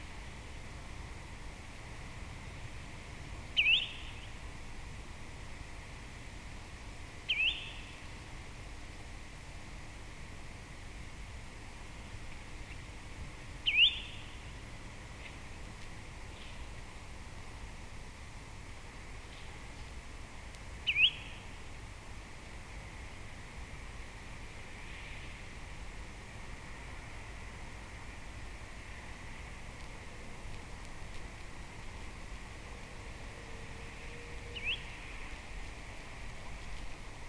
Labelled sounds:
Spotted Redshank (Tringa erythropus)
- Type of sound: nocturnal flight call